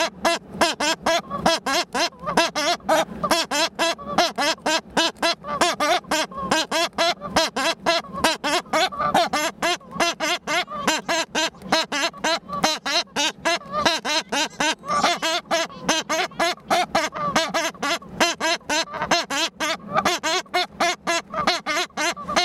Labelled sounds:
Cory's Shearwater (Calonectris borealis)
- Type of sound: call